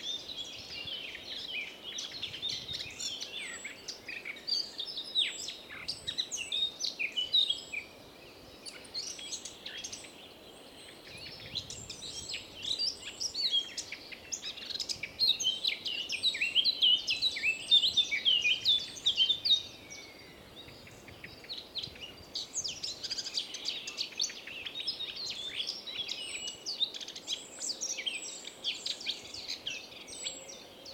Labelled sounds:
Eurasian Blackcap (Sylvia atricapilla)